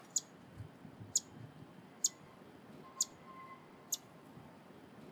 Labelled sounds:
Palm Warbler (Setophaga palmarum)
- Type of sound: call
- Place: Hoboken, Hudson County, New Jersey, United States
- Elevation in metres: 0
- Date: 2016-10-03 13:00